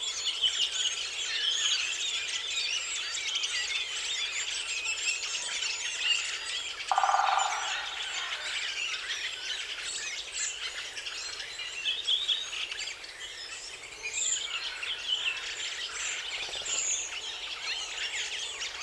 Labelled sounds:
Redwing (Turdus iliacus)
- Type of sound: song